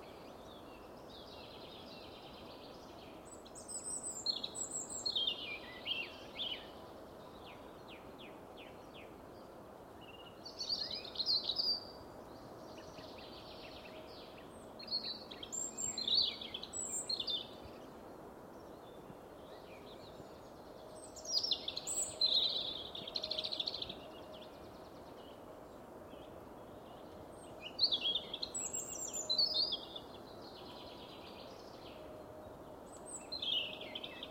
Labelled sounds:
European Robin (Erithacus rubecula)
- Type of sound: song